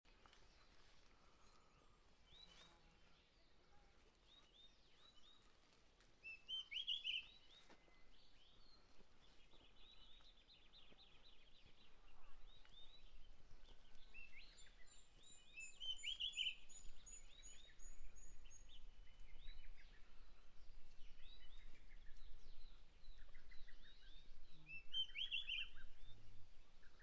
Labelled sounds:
Dusky Fulvetta (Schoeniparus brunneus)
- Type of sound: song
- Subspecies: olivaceus
- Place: Guangyuan Shi, Sichuan Sheng, China
- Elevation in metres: 1400
- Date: 2016-05-31 11:00